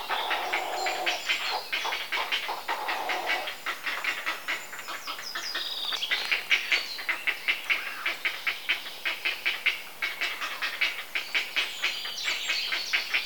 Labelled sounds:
Grey Heron (Ardea cinerea)